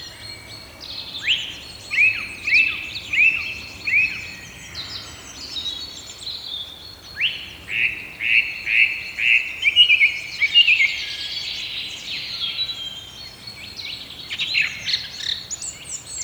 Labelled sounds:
Song Thrush (Turdus philomelos)
- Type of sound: song